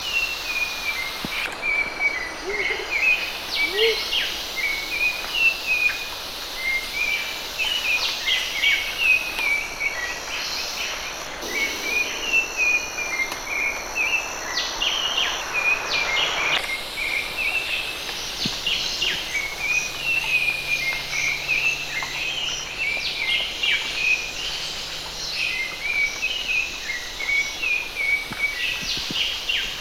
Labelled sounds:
Cocoa Thrush (Turdus fumigatus)
- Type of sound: song
- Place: San Juan de Colon, Tachira, Venezuela
- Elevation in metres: 200
- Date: 1996-12-21 06:00
- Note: ID certainty 80%. (Archiv. tape 49 side B track 14 seq. A)